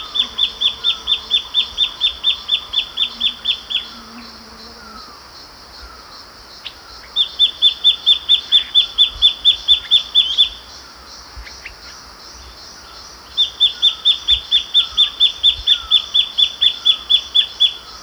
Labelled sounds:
Himalayan Cutia (Cutia nipalensis)